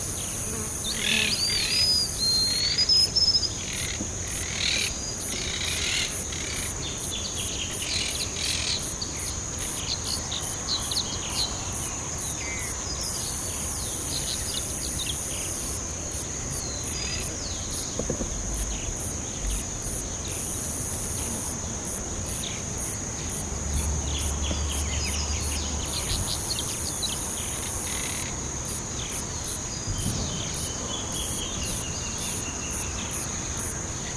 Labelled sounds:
White-naped Xenopsaris (Xenopsaris albinucha)
- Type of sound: song
- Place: Victoria, Entre Ríos, Argentina
- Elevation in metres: 10
- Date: 2018-01-15 12:30